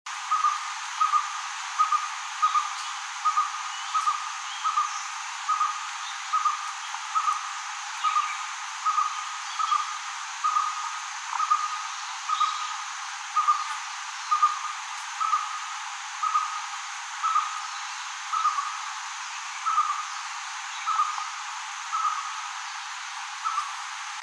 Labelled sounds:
Moustached Barbet (Psilopogon incognitus)
- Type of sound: call
- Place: near Pha Kluay Mai Campground, Khao Yai National Park, Nakhon Ratchasima, Thailand
- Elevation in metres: 700
- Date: 2018-02-15 13:30